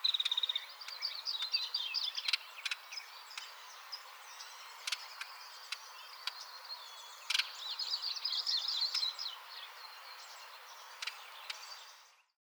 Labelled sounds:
Hooded Oriole (Icterus cucullatus)